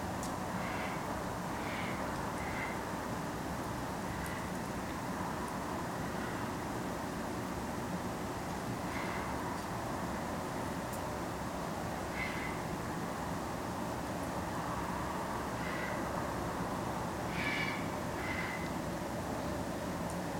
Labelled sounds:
Grey Heron (Ardea cinerea)
- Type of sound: nocturnal flight call
- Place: Dunkerque, Nord, Hauts-de-France, France
- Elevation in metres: 10
- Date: 2020-09-15 01:14